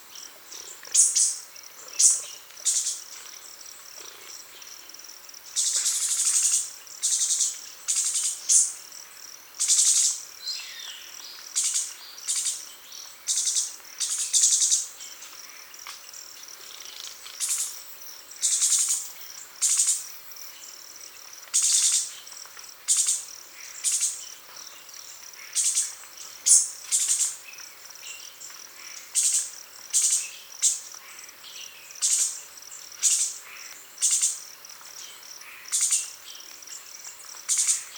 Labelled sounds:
Star-throated Antwren (Rhopias gularis)
- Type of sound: call